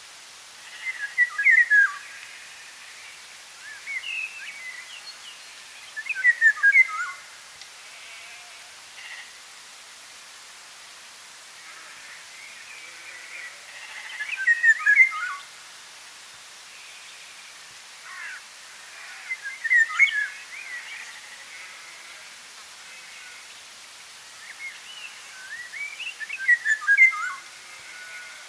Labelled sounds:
Eurasian Golden Oriole (Oriolus oriolus)
- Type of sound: song